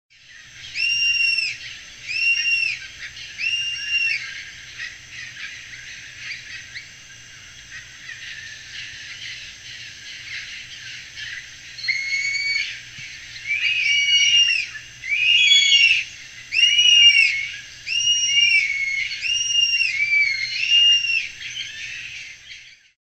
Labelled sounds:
Yellow-headed Caracara (Milvago chimachima)
- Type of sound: song
- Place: Soberanía National Park (Gamboa), Colon, Colon, Panama
- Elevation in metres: 60
- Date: 2013-07-31
- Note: Amplified recording. Two birds vocalizing